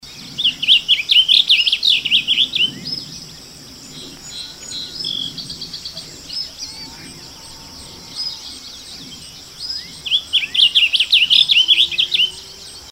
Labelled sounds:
Blue Grosbeak (Passerina caerulea)
- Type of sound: song
- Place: Joachim Bible Refuge, Green County, Tennessee, United States
- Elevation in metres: 300
- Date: 2012-06-17